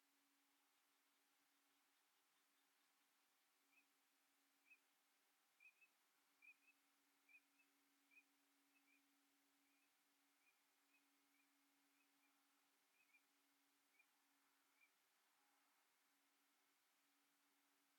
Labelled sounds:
Eurasian Teal (Anas crecca)
- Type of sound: call, flight call, nocturnal flight call
- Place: Great Britain (near Nafferton), East Riding of Yorkshire, England, United Kingdom
- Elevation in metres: 10
- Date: 2022-04-14 03:17